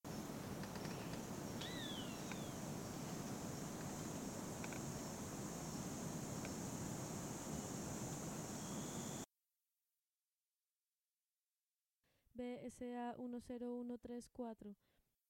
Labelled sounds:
Roadside Hawk (Rupornis magnirostris)
- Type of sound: song
- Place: Alto río Yurayaco, La Esmeralda, San José de la Fragua, Caquetá, Colombia
- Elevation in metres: 1000
- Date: 2000-09-03